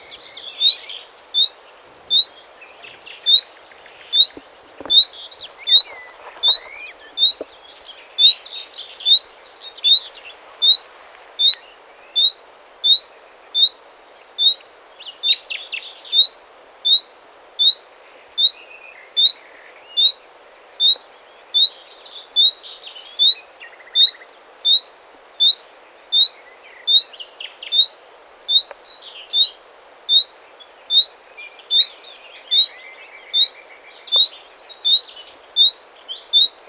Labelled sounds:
Common Nightingale (Luscinia megarhynchos)
- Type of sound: call